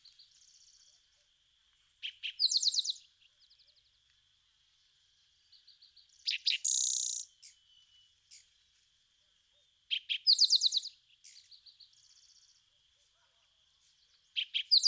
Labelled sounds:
Spotted Towhee (Pipilo maculatus)
- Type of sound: song